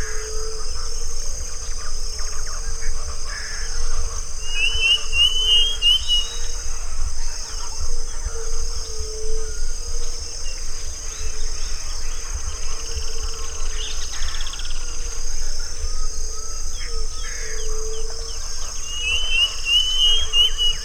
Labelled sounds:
Striped Cuckoo (Tapera naevia)
- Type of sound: song